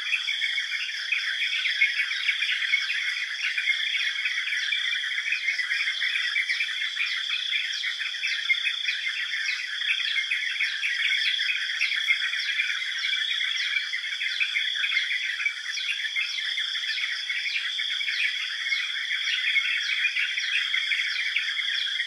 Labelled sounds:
Yellow-vented Bulbul (Pycnonotus goiavier)